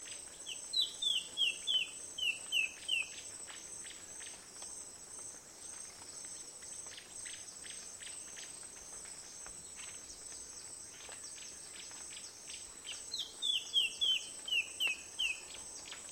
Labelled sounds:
Splendid Sunbird (Cinnyris coccinigastrus)
- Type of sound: song
- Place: Irobo, Région des lagunes, Ivory Coast
- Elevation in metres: 60
- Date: 2017-05-01 06:30